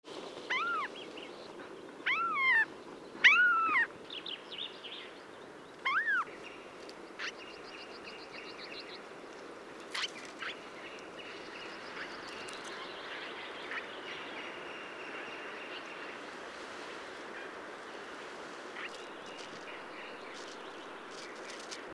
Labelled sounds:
Siberian Jay (Perisoreus infaustus)
- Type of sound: call
- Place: Njupeskärs vattenfall, Fulufjällets NP Dalarna, Sweden
- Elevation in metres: 900
- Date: 2011-06-16 14:22
- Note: contact call in a family group